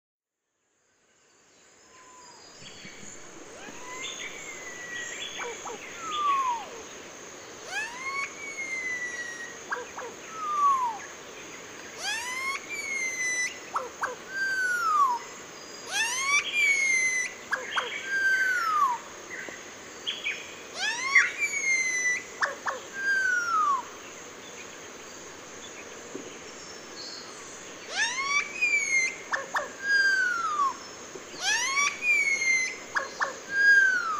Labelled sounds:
Mao (Gymnomyza samoensis)
- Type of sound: song
- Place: Upolu, Vaisigano Valley, Afiamalu area, Western Samoa
- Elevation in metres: 700
- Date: 2012-07-18 08:14
- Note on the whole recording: Same individual as XC 110558. Adult bird singing. Equipment used: Telinga pro7 Stereo Dat Mic, Sound Devices 702